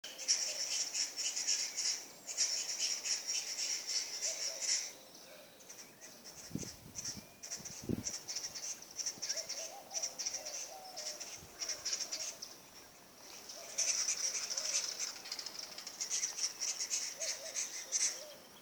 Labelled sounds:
Band-backed Wren (Campylorhynchus zonatus)
- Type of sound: song
- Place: Casa Norgrisylet, Antigua Guatemala, Sacatepéquez, Guatemala
- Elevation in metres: 1500
- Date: 2014-12-14 07:30